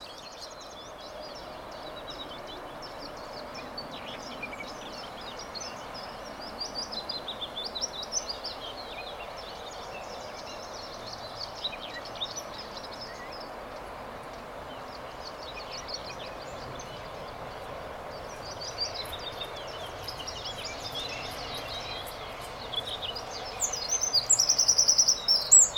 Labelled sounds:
Willow Warbler (Phylloscopus trochilus)
- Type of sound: song
- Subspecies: trochilus
- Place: Diemerpark (near Amsterdam), Government of Amsterdam, North Holland, Netherlands
- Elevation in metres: 10
- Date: 2024-04-09 08:30